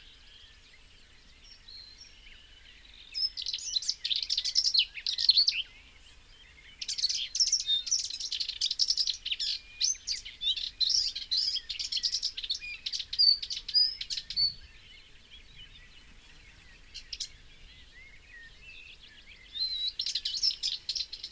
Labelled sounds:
Eastern Subalpine Warbler (Curruca cantillans)